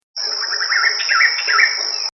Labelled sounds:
Cabanis's Greenbul (Phyllastrephus cabanisi)
- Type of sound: call
- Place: Buhoma2, Bwindi Impenetrable Forest, Uganda
- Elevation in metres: 1500
- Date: 2010-06-15 17:30